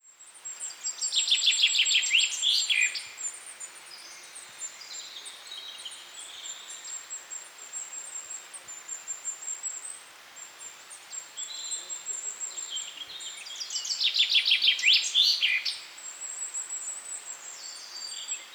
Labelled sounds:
Common Chaffinch (Fringilla coelebs)
- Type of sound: song
- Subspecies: coelebs
- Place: Escoussens, Tarn, Occitanie, France
- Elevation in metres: 650
- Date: 2017-05-04 14:50